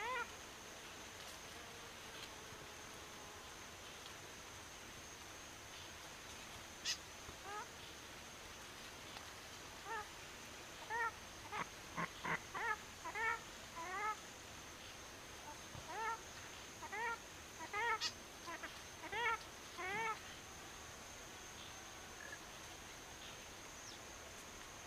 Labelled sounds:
Western Swamphen (Porphyrio porphyrio)
- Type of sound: call